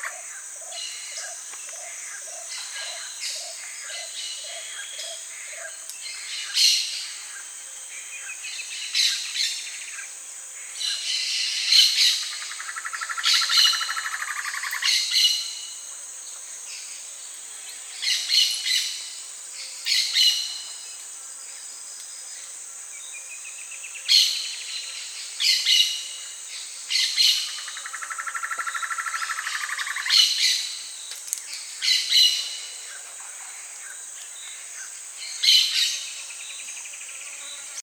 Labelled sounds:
Amazonian Antshrike (Thamnophilus amazonicus)
- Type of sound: song